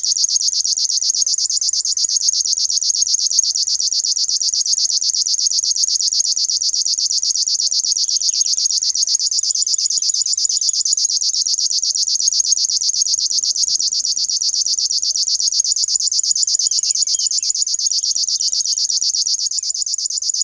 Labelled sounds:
River Warbler (Locustella fluviatilis)
- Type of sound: song